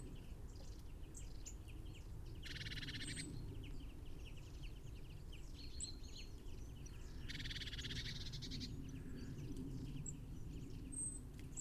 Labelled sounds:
Great Tit (Parus major)
- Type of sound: call
- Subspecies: newtoni
- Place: Ryedale District, (near West Lutton), North Yorkshire, England, United Kingdom
- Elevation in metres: 100
- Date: 2019-09-27 08:44